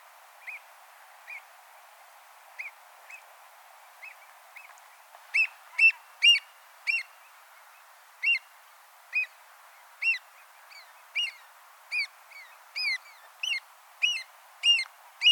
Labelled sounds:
Pied Avocet (Recurvirostra avosetta)